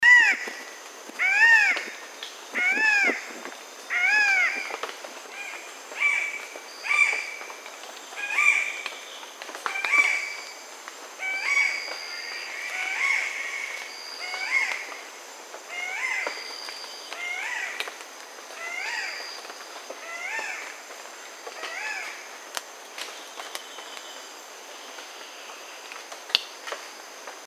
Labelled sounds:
Sombre Kingfisher (Todiramphus funebris)
- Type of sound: song
- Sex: female, male
- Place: north of Weda Resort, Central Halmahera, North Maluku (approx location), Indonesia
- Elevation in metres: 120
- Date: 2014-08-24 06:38
- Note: First note (maybe two) of the loudest bird (this is a pair) missing